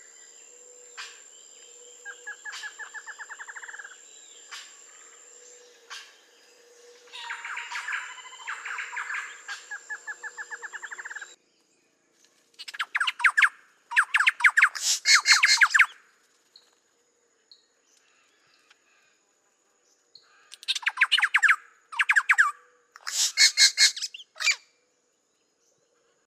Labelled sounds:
Thrush-like Wren (Campylorhynchus turdinus)